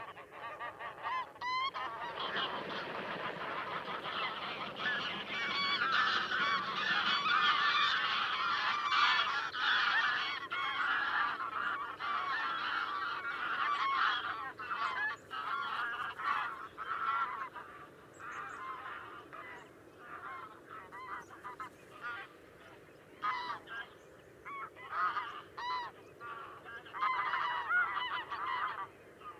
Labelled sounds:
Greylag Goose (Anser anser)
- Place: Breuil-Magné, Charente-Maritime, Nouvelle-Aquitaine, France
- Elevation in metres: 0
- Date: 2020-12-09 10:00